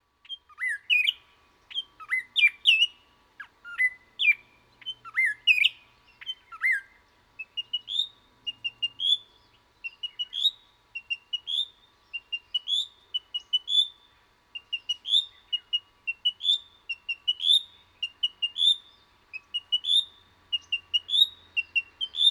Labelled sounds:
White-browed Robin-Chat (Cossypha heuglini)
- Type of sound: song
- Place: Chisipite, Harare, Zimbabwe
- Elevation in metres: 1500
- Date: 1995-04-03 10:00